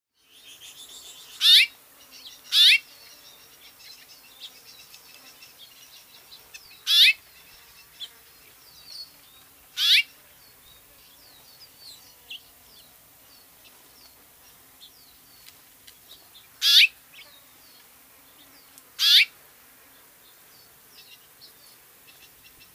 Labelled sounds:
House Finch (Haemorhous mexicanus)
- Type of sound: call, flight call
- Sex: female
- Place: Otay Mountain, near Dulzura, San Diego County, California, United States
- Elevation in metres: 1000
- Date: 2020-06-17 09:59
- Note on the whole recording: female of pair, in oak tree with numerous House Finches and Lesser Goldfinches